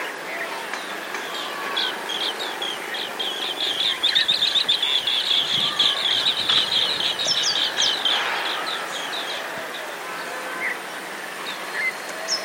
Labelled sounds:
Asian Green Bee-eater (Merops orientalis)
- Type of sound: call
- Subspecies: orientalis
- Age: adult
- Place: Pune, Pune, Maharashtra, India
- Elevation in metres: 650
- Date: 2011-09-12 12:40